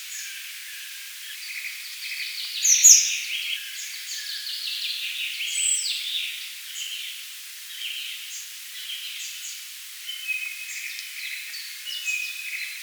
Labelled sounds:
Common Blackbird (Turdus merula)
- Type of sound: flight call
- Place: Zommange, Moselle, Grand Est, France
- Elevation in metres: 220
- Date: 2017-06-04 18:00